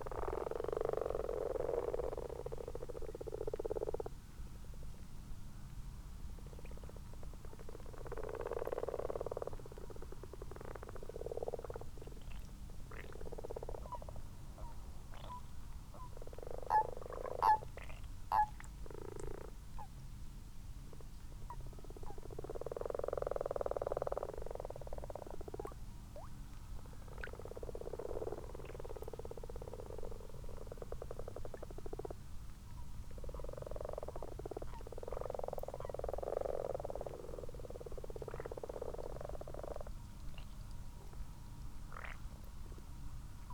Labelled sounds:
Common Frog (Rana temporaria)
- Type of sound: advertisement call